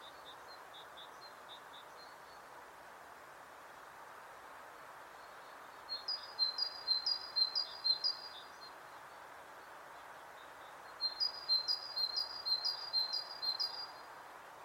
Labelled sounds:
Great Tit (Parus major)
- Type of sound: song